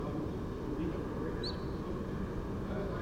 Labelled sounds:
Eurasian Coot (Fulica atra)
- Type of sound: nocturnal flight call
- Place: Kreisfreie Stadt Augsburg (near Augsburg), Schwaben, Bayern, Germany
- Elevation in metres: 480
- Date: 2024-04-09 02:20